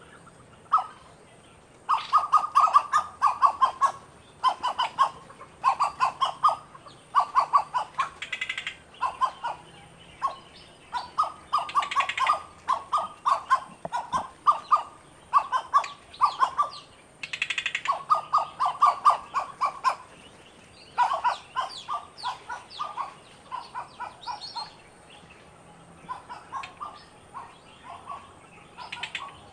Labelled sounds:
Western Plantain-eater (Crinifer piscator)
- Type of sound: call, flight call
- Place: Kataba1 (near Kafountine), Bignona, Ziguinchor Region, Senegal
- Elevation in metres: 10
- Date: 2023-12-12 11:00